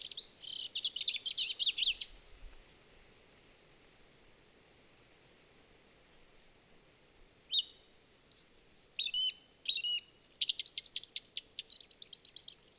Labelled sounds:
Yellow-legged Thrush (Turdus flavipes)
- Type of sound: song